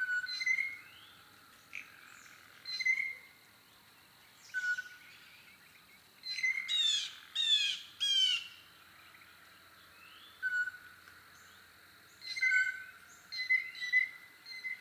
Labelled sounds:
Blue Jay (Cyanocitta cristata)